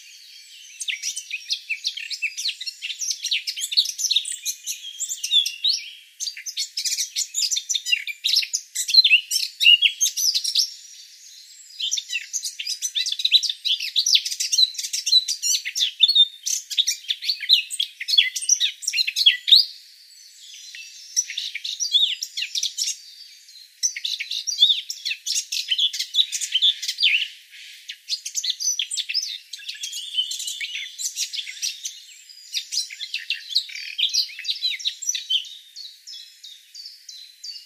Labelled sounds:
Eurasian Blackcap (Sylvia atricapilla)
- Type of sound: song
- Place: Latrille, Pyrénées-Atlantiques, Aquitaine, France
- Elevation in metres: 190
- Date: 2013-07-05 11:30